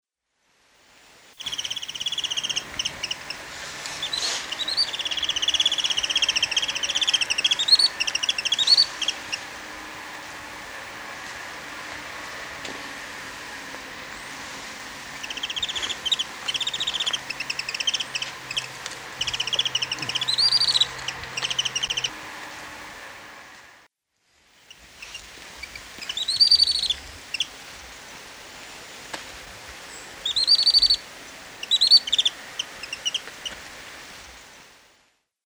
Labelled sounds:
Mouse-colored Thistletail (Asthenes griseomurina)
- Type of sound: call, song, calls
- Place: Azuay: upper Gualaceo-Limón road, Ecuador
- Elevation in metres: 3100